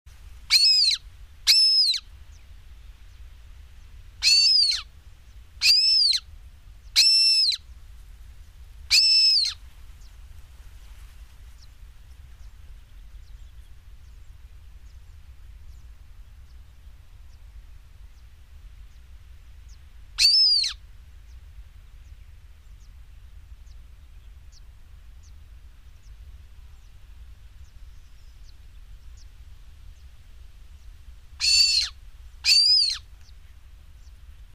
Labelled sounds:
Montagu's Harrier (Circus pygargus)
- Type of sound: call
- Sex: female
- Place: Sierra Norte de Sevilla (near Gerena), Sevilla, Andalucía, Spain
- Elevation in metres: 60
- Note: cortejo de una pareja de la especie en un cultivo de cereal. Día con mucho viento